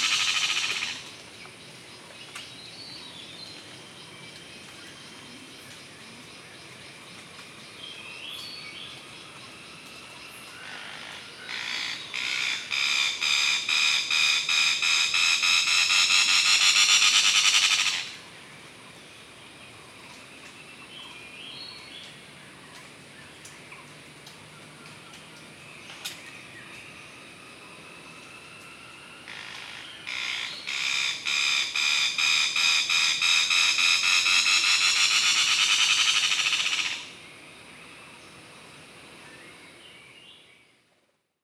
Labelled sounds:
Fire-tufted Barbet (Psilopogon pyrolophus)
- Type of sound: song